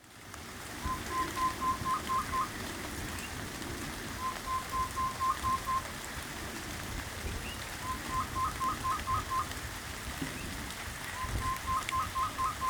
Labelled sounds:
White-spotted Flufftail (Sarothrura pulchra)
- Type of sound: song
- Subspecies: centralis
- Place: Busiro, Wakiso district, Uganda
- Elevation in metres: 1200
- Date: 2013-09-22 08:30
- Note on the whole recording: Recorded under light rain